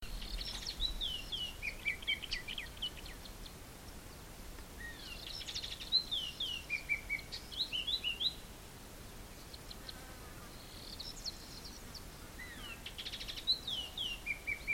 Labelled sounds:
Layard's Warbler (Curruca layardi)
- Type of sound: song
- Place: Camdeboo Local Municipality, Western District, Eastern Cape, South Africa
- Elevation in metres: 1300
- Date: 2020-03-14 10:30